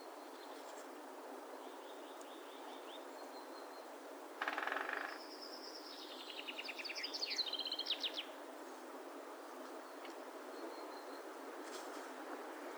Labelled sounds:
Lesser Spotted Woodpecker (Dryobates minor)
- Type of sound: drumming